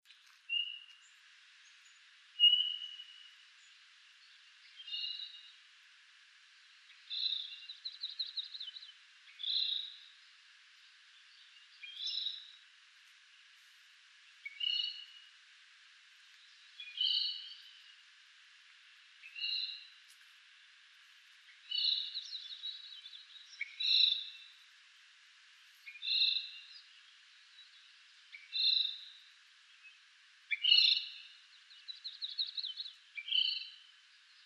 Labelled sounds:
Swainson's Thrush (Catharus ustulatus)
- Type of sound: call
- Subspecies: swainsoni
- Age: adult
- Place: Provo River Valley, Wasatch County, Utah, United States
- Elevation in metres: 2400
- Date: 2018-06-16 05:32
- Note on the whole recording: the clear call at the start had been given for a long time before I had my recorder, but switched to an alarm type call, then a loud kip; not seen except as shape in flight at the end; Shady Dell CG, Provo River V